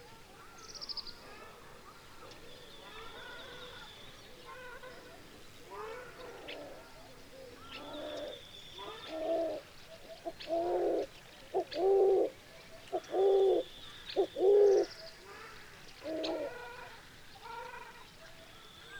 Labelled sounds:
Yellow-eyed Pigeon (Columba eversmanni)